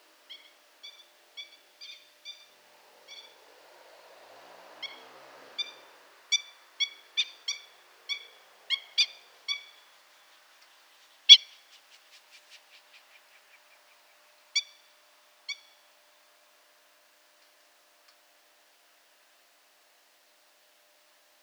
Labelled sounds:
Black-winged Stilt (Himantopus himantopus)
- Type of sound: nocturnal flight call